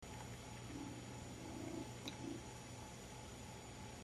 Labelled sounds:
Spectacled Tyrant (Hymenops perspicillatus)
- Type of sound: call
- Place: Laguna de José Ignacio, Maldonado, Uruguay
- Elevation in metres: 00
- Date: 2008-10-12 19:30
- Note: flying